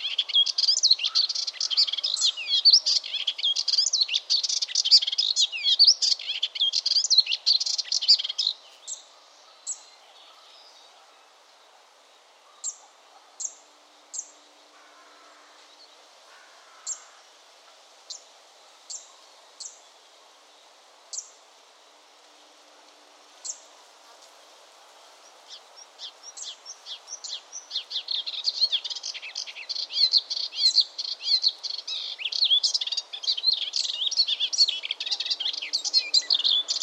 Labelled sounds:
Melodious Warbler (Hippolais polyglotta)
- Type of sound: song